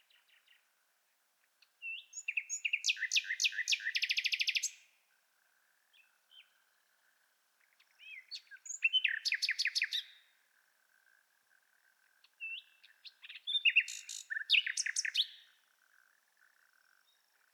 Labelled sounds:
Common Nightingale (Luscinia megarhynchos)
- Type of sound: song